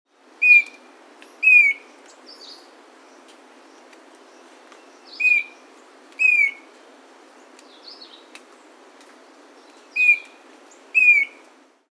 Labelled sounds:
Kastanjeryggmaurfugl (Myrmeciza exsul)
- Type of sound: song
- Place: Omar Torrijos N.P., El Cope, Cocle province, Panama
- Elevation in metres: 800
- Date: 2005-05-01